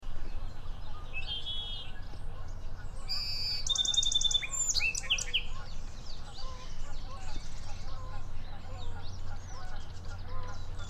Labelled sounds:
Song Sparrow (Melospiza melodia)